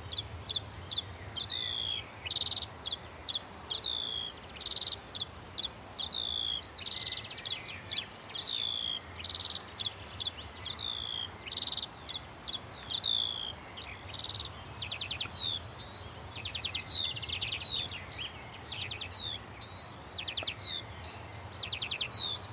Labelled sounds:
Eurasian Skylark (Alauda arvensis)
- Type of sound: song